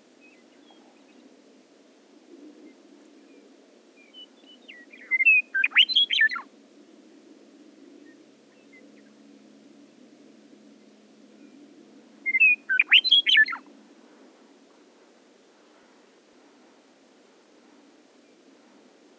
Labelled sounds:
Western Meadowlark (Sturnella neglecta)